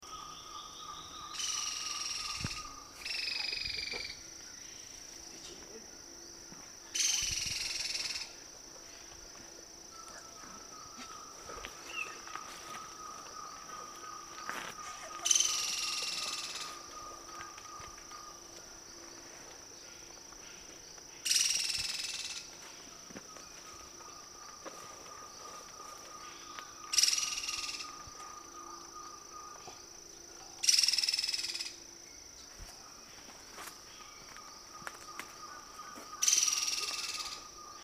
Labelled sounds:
Sooty Antbird (Percnostola fortis)
- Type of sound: alarm call
- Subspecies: fortis
- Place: Manu Wildlife Center, Peru
- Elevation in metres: 250
- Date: 2010-08-04